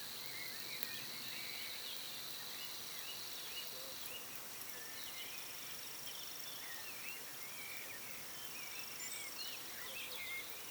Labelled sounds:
Savi's Warbler (Locustella luscinioides)